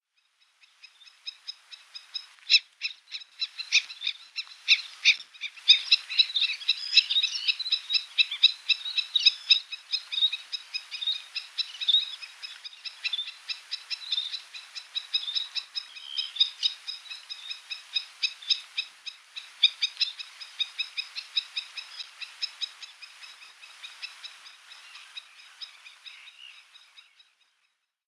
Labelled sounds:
Black-necked Stilt (Himantopus mexicanus)
- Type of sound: alarm call
- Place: Willemstad, Santa Maria, Curaçao, Netherlands
- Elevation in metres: 10
- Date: 2019-05-16 06:28